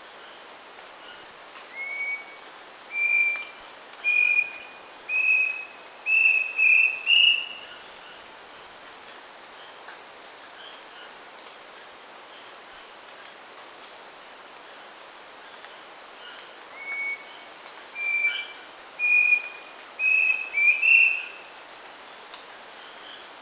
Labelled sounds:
Brush Cuckoo (Cacomantis variolosus)
- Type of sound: song